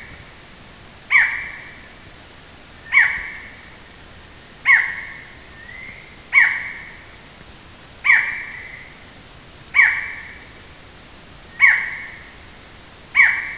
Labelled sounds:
Barred Forest Falcon (Micrastur ruficollis)
- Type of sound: call